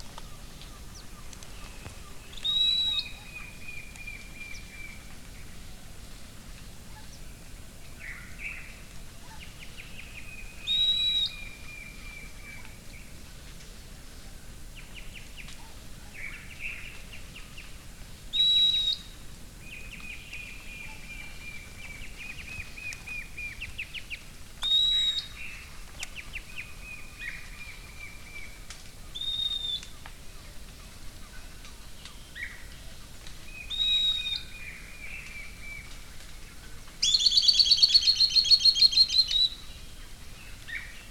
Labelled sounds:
Southern Beardless Tyrannulet (Camptostoma obsoletum)
- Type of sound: song